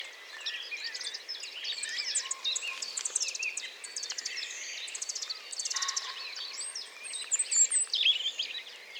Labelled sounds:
Cirl Bunting (Emberiza cirlus)
- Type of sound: alarm call, flight call
- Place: Moisson, Yvelines, Île-de-France, France
- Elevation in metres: 30
- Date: 2020-03-14 07:30